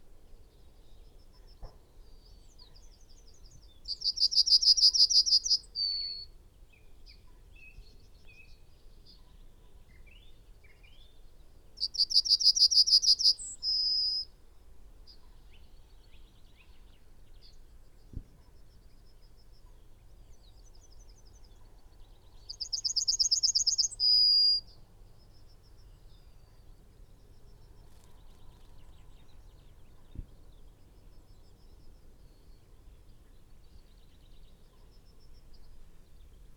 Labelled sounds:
Yellowhammer (Emberiza citrinella)
- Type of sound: song